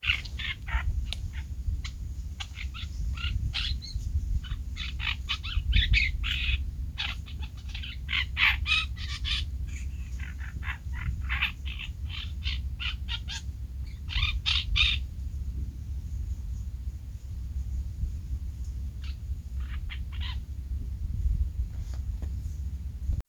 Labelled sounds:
Great Reed Warbler (Acrocephalus arundinaceus)
- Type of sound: subsong
- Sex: male
- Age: juvenile
- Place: Gemeinde Frauenkirchen, Neusiedl am See, Burgenland, Austria
- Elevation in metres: 120
- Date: 2020-08-17 08:00
- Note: Subsong of a juvenile Great Reed Warbler, seen while singing and flying into mistnet seconds later